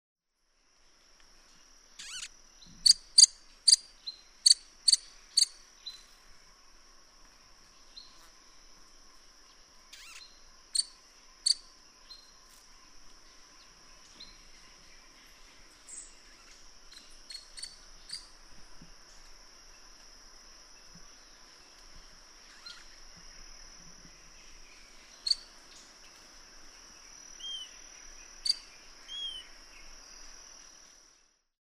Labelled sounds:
Jameson's Antpecker (Parmoptila jamesoni)
- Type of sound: call
- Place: Buhoma, Bwindi Impenetrable Forest, Uganda
- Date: 2022-06-26 15:00